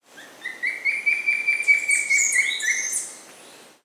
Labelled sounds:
Cocoa Woodcreeper (Xiphorhynchus susurrans)
- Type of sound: song
- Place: near Arnos Vale, Western Tobago, Trinidad & Tobago
- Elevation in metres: 30
- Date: 2013-05-10 12:30
- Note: single song phrase